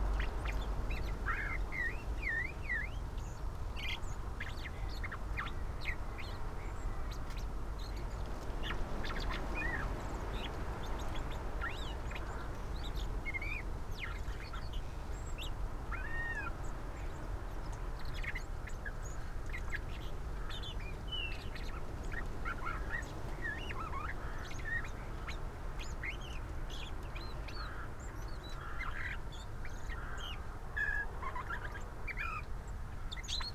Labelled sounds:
Common Blackbird (Turdus merula)